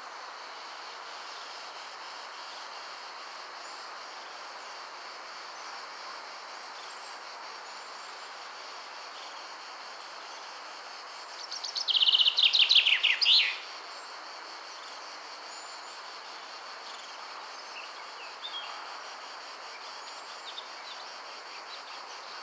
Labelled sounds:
Common Chaffinch (Fringilla coelebs)
- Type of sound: song